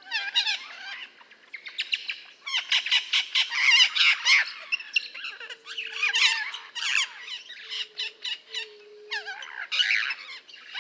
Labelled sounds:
White-fronted Amazon (Amazona albifrons)
- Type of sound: call